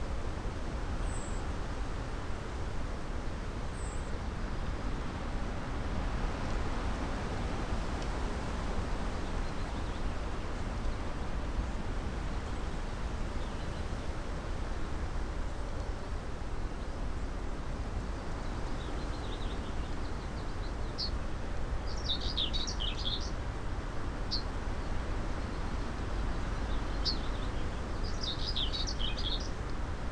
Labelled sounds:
Common Chiffchaff (Phylloscopus collybita)